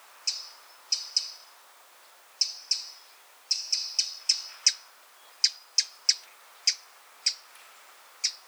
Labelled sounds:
Eurasian Wren (Troglodytes troglodytes)
- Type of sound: alarm call, call
- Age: adult
- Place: Westbroek, De Bilt, Utrecht, Netherlands
- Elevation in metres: 0
- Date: 2023-09-02 14:00